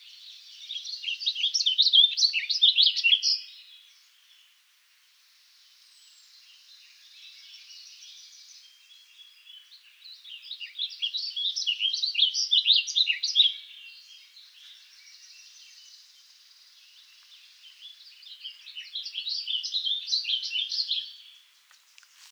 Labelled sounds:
Warbling Vireo (Vireo gilvus)
- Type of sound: song